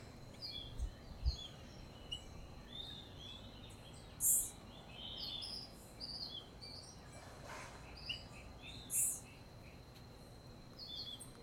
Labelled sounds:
Silver-throated Tanager (Tangara icterocephala)
- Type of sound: call
- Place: Wilson Botanical Garden, Las Cruces, Puntaneras, Costa Rica
- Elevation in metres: 1000
- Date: 2019-03-05 17:00